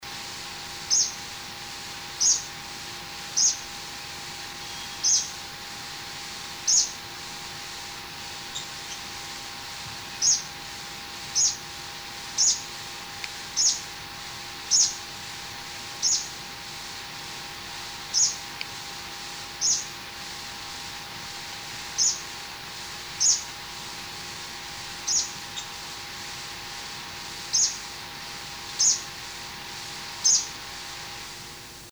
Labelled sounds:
Inca Flycatcher (Leptopogon taczanowskii)
- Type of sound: call
- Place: Huánuco: Paty Trail, Peru
- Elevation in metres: 2500
- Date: 1983-08-08